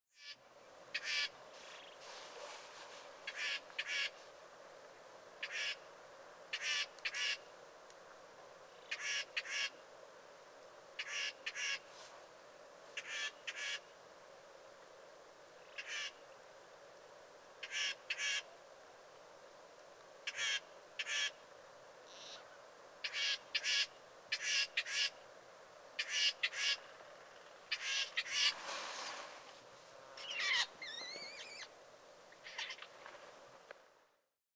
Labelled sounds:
Southern Fiscal (Lanius collaris)
- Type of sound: song
- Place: Spreethoogte Pass, Namibia
- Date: 2016-11-07 6:00